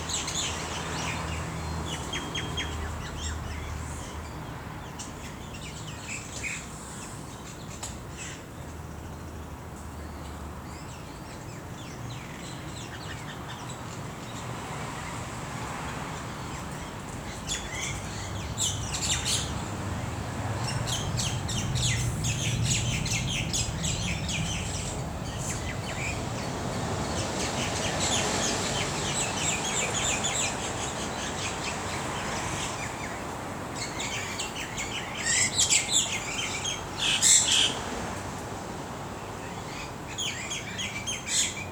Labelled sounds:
Common Myna (Acridotheres tristis)